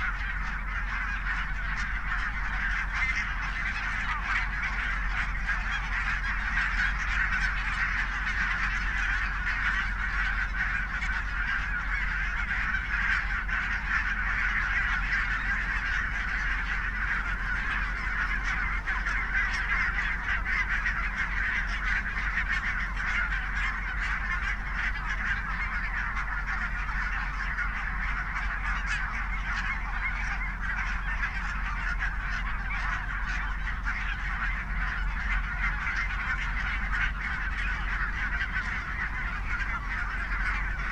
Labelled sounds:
Barnacle Goose (Branta leucopsis)